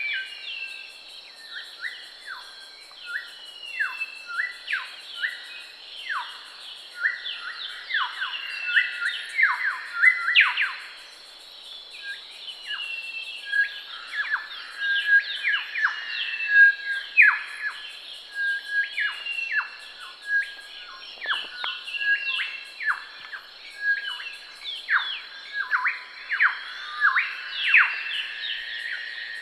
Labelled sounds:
Oriole Whistler (Pachycephala orioloides)
- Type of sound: song